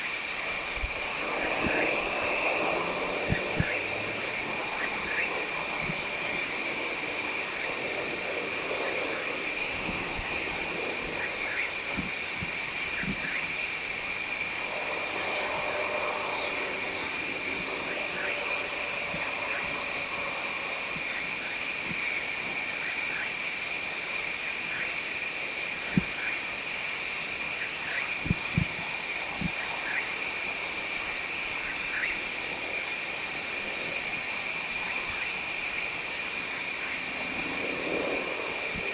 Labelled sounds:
Mexican Whip-poor-will (Antrostomus arizonae)
- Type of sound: song
- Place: Cabot House, Reserva Biológica Monte Uyuca, Honduras
- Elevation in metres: 1600
- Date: 2014-12-16 05:30